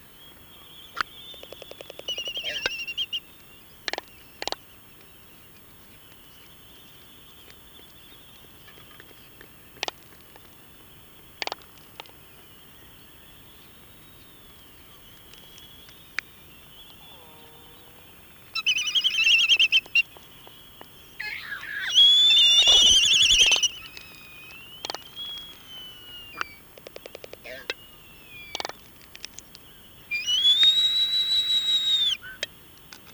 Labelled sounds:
Laysan Albatross (Phoebastria immutabilis)
- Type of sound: call